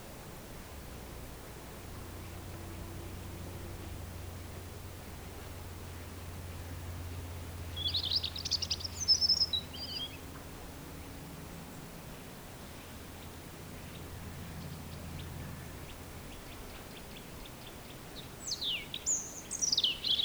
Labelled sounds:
European Robin (Erithacus rubecula)
- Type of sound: song